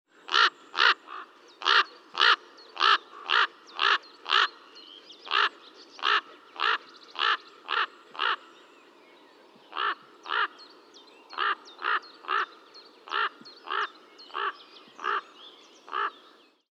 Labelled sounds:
Northern Raven (Corvus corax)
- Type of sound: flight call
- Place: Le Dévoluy, Hautes-Alpes, Provence-Alpes-Côte d'Azur, France
- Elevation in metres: 1000
- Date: 2011-05-17